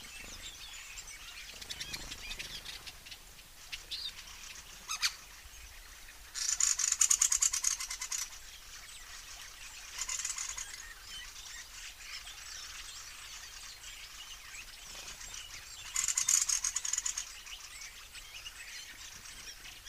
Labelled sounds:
Mistle Thrush (Turdus viscivorus)